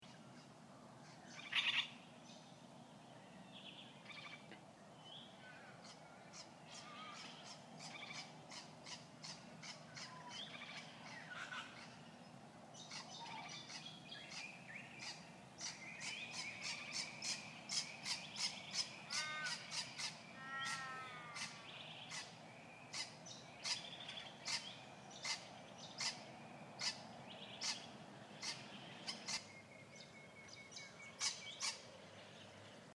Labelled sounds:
Red-capped Parrot (Purpureicephalus spurius)
- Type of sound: call, song
- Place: Fairbridge Village, nr Pinjarra, Australia
- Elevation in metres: 20
- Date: 2016-07-28 16:00
- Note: Several individuals communicating. Other fainter background sounds of Brown Honeyeater, Rufous Whistler, Pallid Cuckoo